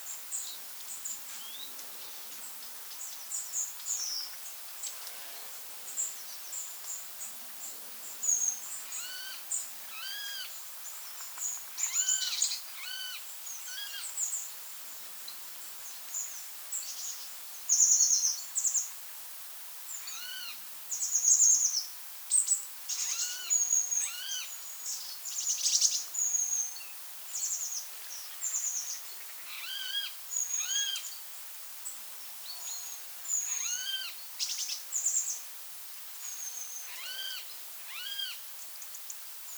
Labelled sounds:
Water Rail (Rallus aquaticus)
- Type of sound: call